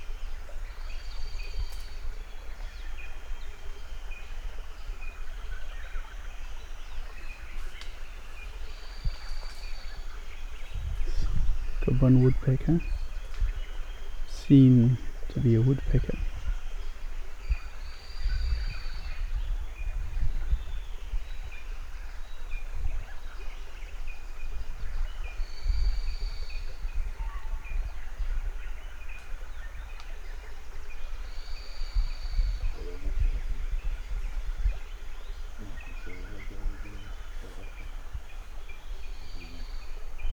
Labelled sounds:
Gabon Woodpecker (Dendropicos gabonensis)